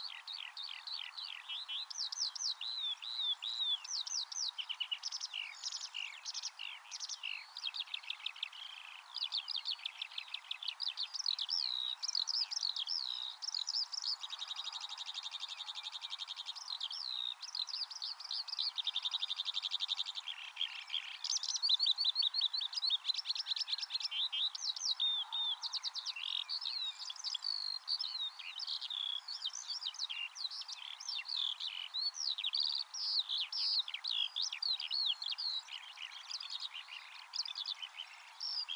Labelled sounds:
Eurasian Skylark (Alauda arvensis)
- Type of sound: song